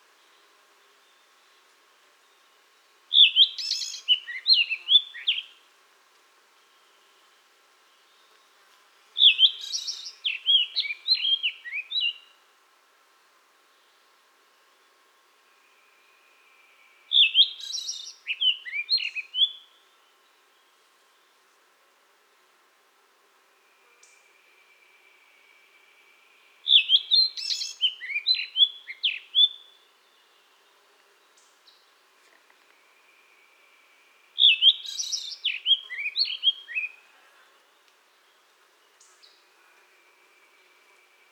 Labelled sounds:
Green-backed Flycatcher (Ficedula elisae)
- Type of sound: song